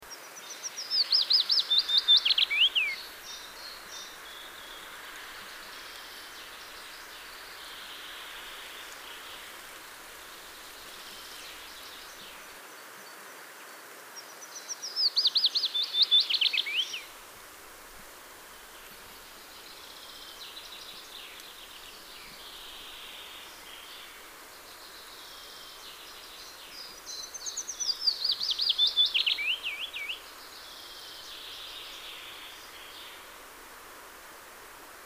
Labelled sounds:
Willow Warbler (Phylloscopus trochilus)
- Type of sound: song
- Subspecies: acredula
- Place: Staiceles lauku teritorija, Aloja municipality, Latvia
- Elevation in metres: 60
- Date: 2010-05-02 11:00